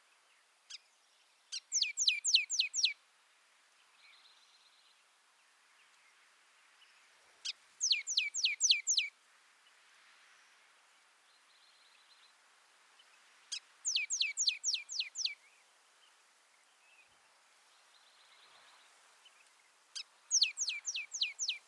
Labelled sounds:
Canyon Towhee (Melozone fusca)
- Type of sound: song